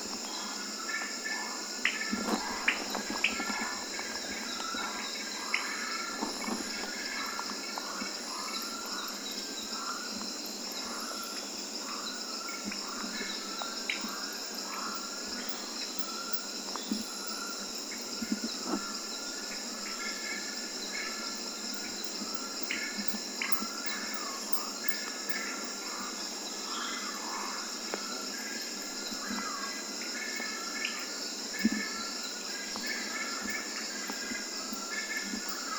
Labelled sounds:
Blackish Nightjar (Nyctipolus nigrescens)